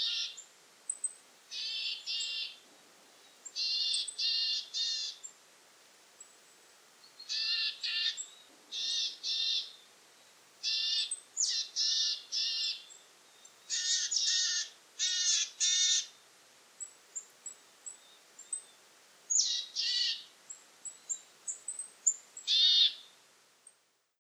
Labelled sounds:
Grey-headed Chickadee (Poecile cinctus)
- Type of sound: call